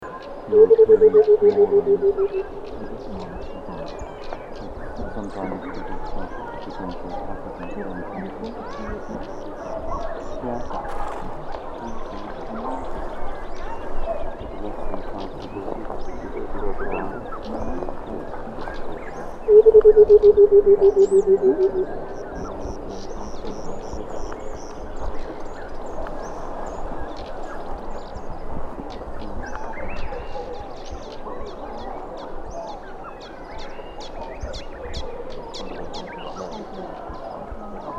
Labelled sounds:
Burchell's Coucal (Centropus burchellii)
- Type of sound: song
- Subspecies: fasciipygialis
- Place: Malawi - Luwawa Forest Lodge area, Mzimba, Northern Region, Malawi
- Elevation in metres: 1600
- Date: 2015-11-28 08:14
- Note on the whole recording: Probably same bird as XC311648, XC311649